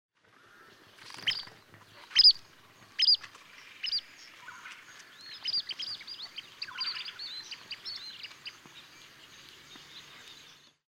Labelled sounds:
Little Bee-eater (Merops pusillus)
- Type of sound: call, song
- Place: Brufut, Kombo North, West Coast Region, Gambia
- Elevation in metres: 10
- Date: 2018-06-18 08:15